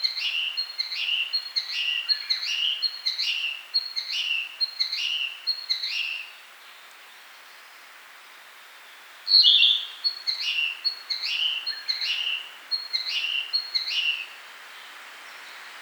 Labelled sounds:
Narcissus Flycatcher (Ficedula narcissina)
- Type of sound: song